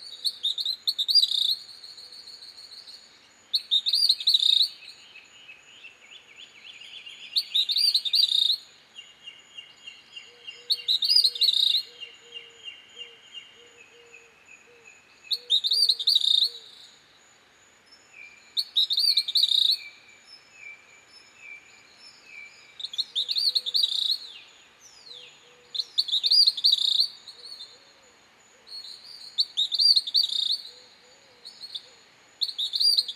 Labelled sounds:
Grey Kingbird (Tyrannus dominicensis)
- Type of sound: dawn song